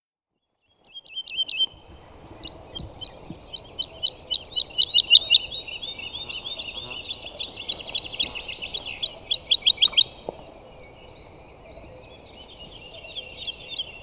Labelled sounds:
Woodlark (Lullula arborea)
- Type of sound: song
- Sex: male
- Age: adult
- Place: Bocchigliero, Province of Cosenza, Calabria, Italy
- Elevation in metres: 1000
- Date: 2023-05-08 10:38
- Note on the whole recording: Flight song over a clearing surrounded by oak trees